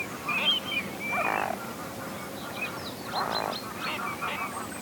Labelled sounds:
Mute Swan (Cygnus olor)
- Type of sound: call
- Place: Essen, Antwerpen, Vlaanderen, Belgium
- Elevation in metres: 20
- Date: 2021-02-23 00:00